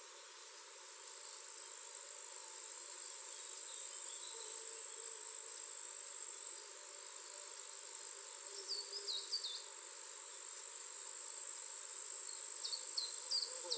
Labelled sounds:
European Robin (Erithacus rubecula)
- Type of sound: song